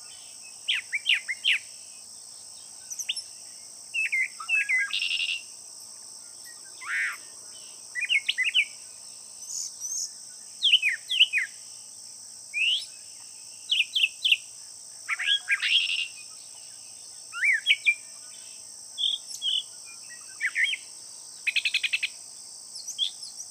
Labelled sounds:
Brown Thrasher (Toxostoma rufum)
- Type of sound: song